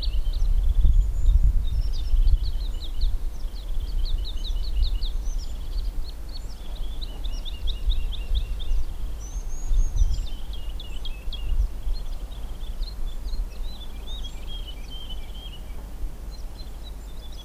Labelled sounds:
Woodlark (Lullula arborea)
- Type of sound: song